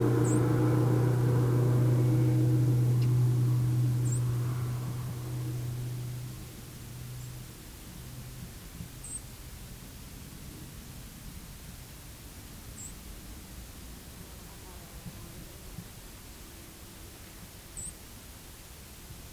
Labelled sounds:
Slate-colored Fox Sparrow (Passerella schistacea)
- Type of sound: call
- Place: Mile 0.75, Upper Big Tujunga Canyon Road, San Gabriel Mountains, Los Angeles County, California, United States
- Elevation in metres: 1100
- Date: 2016-10-22 10:50
- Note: Slate-colored fox sparrow. Heard and seen in response to playback of a mountain quail recording. Recorded in open chaparral, dominated by chamise, in an area that burned extensively in September 2009. Equipment: Sony PCM-M10, Sennheiser ME62, and a 22 inch Telinga dish. Edits to the file: trimmed